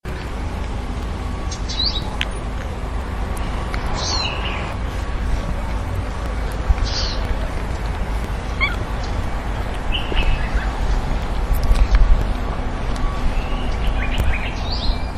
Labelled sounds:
Palestine Sunbird (Cinnyris osea)
- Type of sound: call
- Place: Herzliya Pituach, Israel
- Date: 2011-04-14 7:00
- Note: Whiny notes, context?